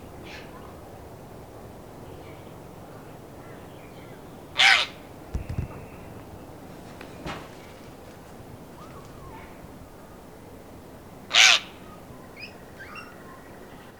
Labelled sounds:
Little Wattlebird (Anthochaera chrysoptera)
- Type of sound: call
- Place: Maroochy River Mouth, Twin Waters, Queensland, Australia
- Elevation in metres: 10
- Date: 2015-07-12 14:32